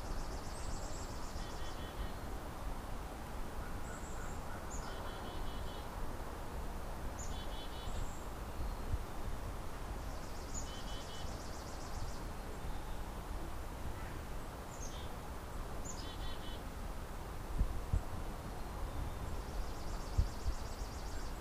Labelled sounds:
Black-capped Chickadee (Poecile atricapillus)
- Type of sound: call